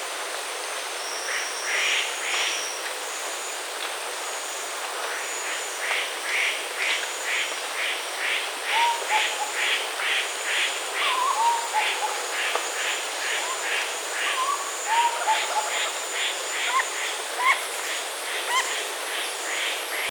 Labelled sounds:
Dusky Pigeon (Patagioenas goodsoni)
- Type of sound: song